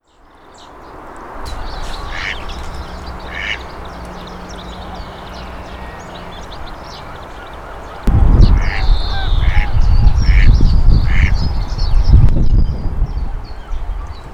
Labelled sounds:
Mallard (Anas platyrhynchos)
- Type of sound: call
- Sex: male
- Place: Inverness, Highland, Scotland, United Kingdom
- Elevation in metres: 0
- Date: 2017-07-03 07:00